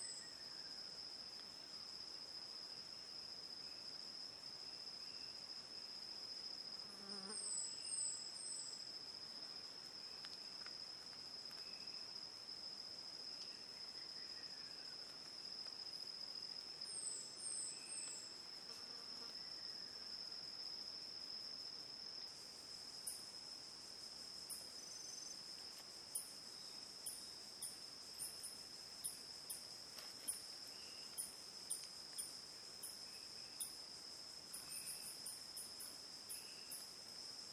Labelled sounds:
Pectoral Sparrow (Arremon taciturnus)